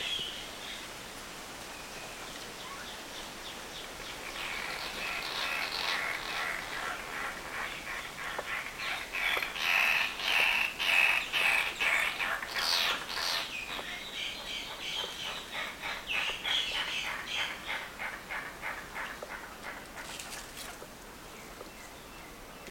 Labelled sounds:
White Tern (Gygis alba)
- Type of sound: call
- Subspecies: alba
- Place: Green Mountain National Park, Botanical Gardens, United Kingdom
- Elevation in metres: 700
- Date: 2016-04-21 12:30